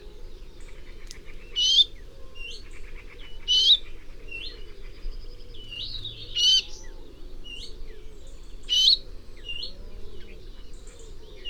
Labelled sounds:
Willow Warbler (Phylloscopus trochilus)
- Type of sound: call